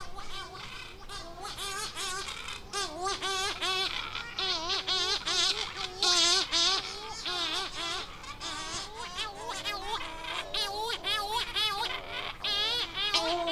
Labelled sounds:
Cory's Shearwater (Calonectris borealis)
- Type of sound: duet, nocturnal flight call, song
- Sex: female, male
- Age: adult
- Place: Fajã da Serreta, Angra do Heroísmo, Azores, Portugal
- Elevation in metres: 50
- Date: 2022-04-30 20:50